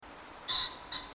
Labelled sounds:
Common Pheasant (Phasianus colchicus)
- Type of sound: call
- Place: Te Kouma, Thames-Coromandel District, Waikato, New Zealand
- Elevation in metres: 10
- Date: 2017-10-01 12:00
- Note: A bird calling briefly from farmland